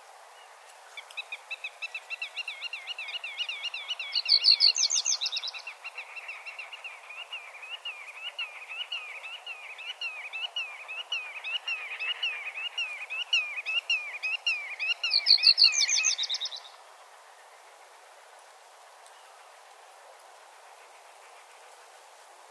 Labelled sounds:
Common Reed Bunting (Emberiza schoeniclus)
- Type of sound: song